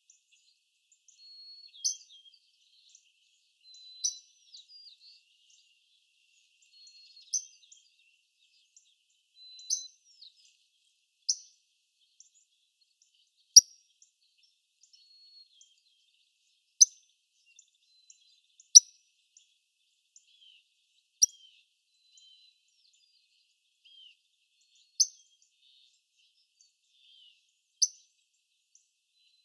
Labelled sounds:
Pyrrhuloxia (Cardinalis sinuatus)
- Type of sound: call